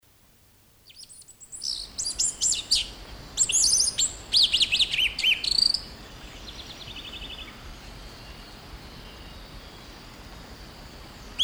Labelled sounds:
Yellow-legged Thrush (Turdus flavipes)
- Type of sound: song
- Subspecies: flavipes
- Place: Ubatuba, SP. Praia Vermelha do Sul, Brazil
- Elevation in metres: 10
- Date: 1994-10-08 08:12
- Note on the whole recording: Well wooded residential condominium by the sea